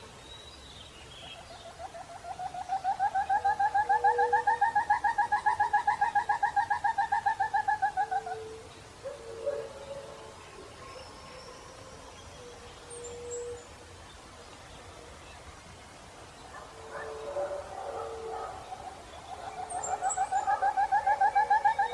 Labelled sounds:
Slaty Bristlefront (Merulaxis ater)
- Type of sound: song
- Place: Laurentino, Santa Catarina, Brazil
- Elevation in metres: 500
- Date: 2019-09-07 09:30